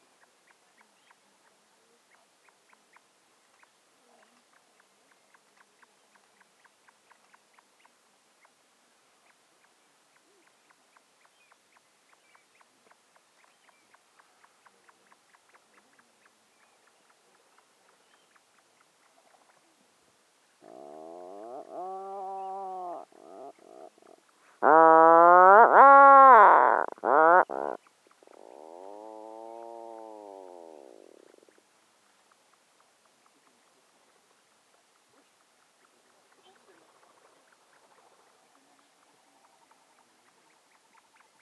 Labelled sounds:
Atlantic Puffin (Fratercula arctica)